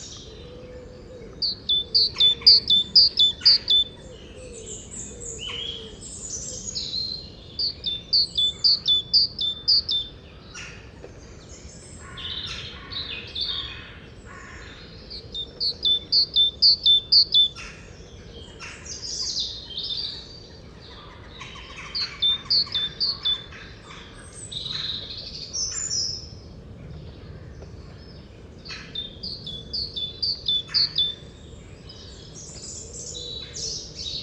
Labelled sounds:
Great Tit (Parus major)
- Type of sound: song